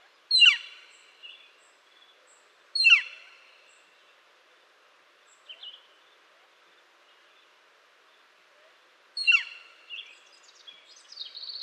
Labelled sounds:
Northern Flicker (Colaptes auratus)